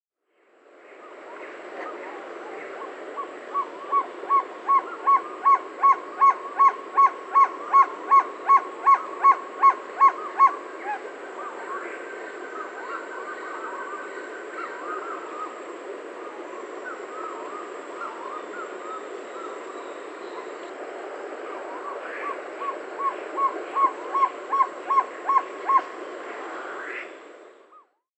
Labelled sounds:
Black-tailed Trogon (Trogon melanurus)
- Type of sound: song
- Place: Mozeskreek area, W Suriname, Suriname
- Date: 2014-03-13 10:00